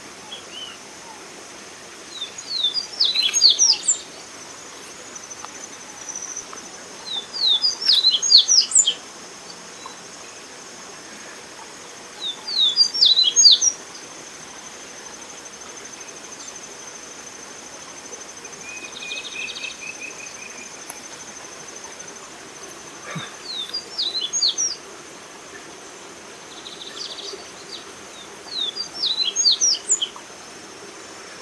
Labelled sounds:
Dubois's Seedeater (Sporophila ardesiaca)